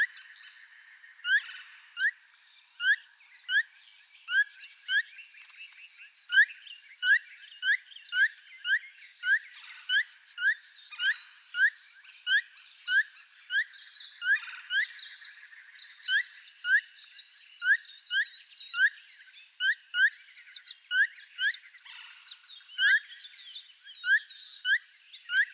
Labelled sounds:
Phainopepla (Phainopepla nitens)
- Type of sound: call